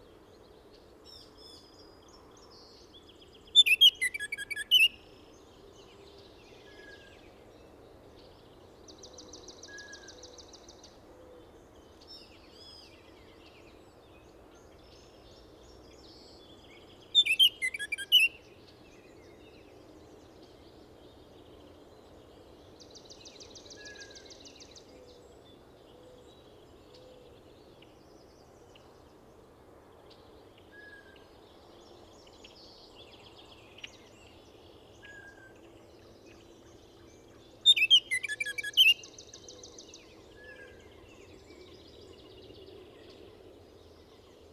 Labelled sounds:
Baltimore Oriole (Icterus galbula)
- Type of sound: song